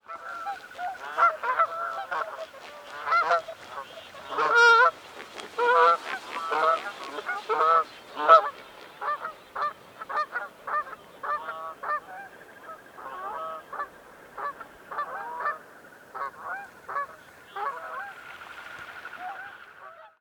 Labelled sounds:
Canada Goose (Branta canadensis)
- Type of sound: flight call
- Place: Kallvik, Helsinki, Uusimaa, Finland
- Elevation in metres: 0
- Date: 2022-03-20 06:55
- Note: A flock of 15 birds flying close by